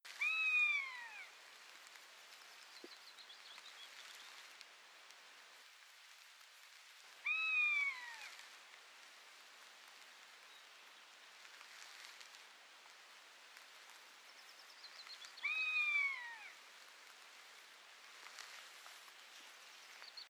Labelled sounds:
Rough-legged Buzzard (Buteo lagopus)
- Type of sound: alarm call
- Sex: male
- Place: Lierne, Nord-Trondelag, Norway
- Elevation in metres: 440
- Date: 2014-05-30 06:00
- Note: Pair in breeding habitat